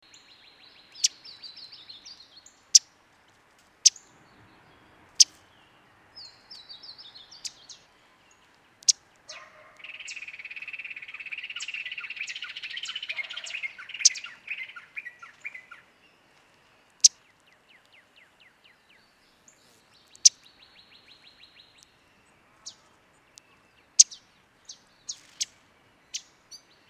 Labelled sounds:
Orange-breasted Bunting (Passerina leclancherii)
- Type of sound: call
- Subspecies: grandior
- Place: Zipolite, Oaxaca, Mexico
- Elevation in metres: 40
- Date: 2013-04-06 07:10
- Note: calls from the same bird as in XC190774, in response to pishing